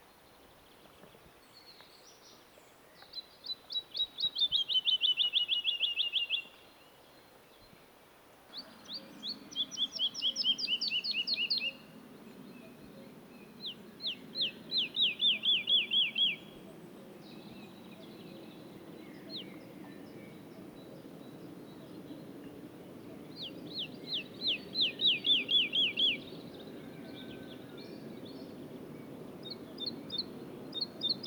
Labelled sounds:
Woodlark (Lullula arborea)
- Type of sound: song
- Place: Bukowno, Olkusz County, Lesser Poland Voivodeship, Poland
- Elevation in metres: 320
- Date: 2022-04-30 05:00